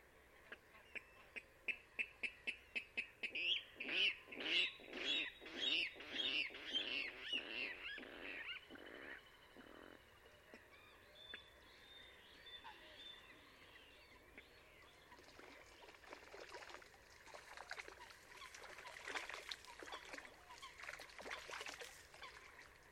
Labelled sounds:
Water Rail (Rallus aquaticus)